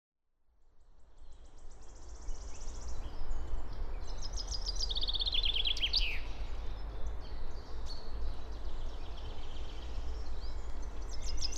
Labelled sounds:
Common Chaffinch (Fringilla coelebs)
- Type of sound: call, song
- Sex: male
- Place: Dojlidy Ponds, Białystok, Podlaskie Voivodeship, Poland
- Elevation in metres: 140
- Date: 2017-04-26 09:00
- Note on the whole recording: habitat: urban forest behaviour: response of a bird after playback experiment